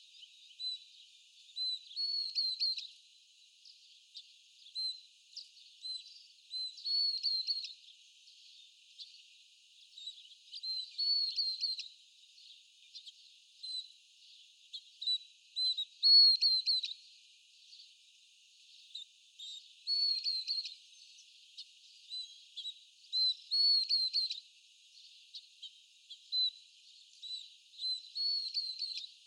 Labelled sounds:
Northern Beardless Tyrannulet (Camptostoma imberbe)
- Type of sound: song